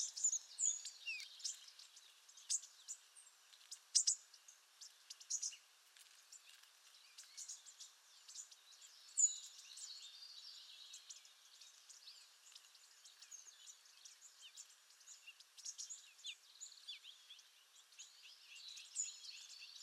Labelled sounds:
American Bushtit (Psaltriparus minimus)
- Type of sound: call